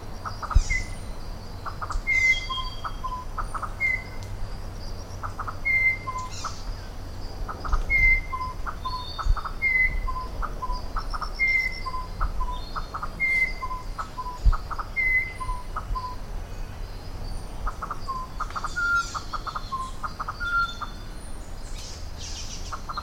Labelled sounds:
Song Wren (Cyphorhinus phaeocephalus)
- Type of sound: song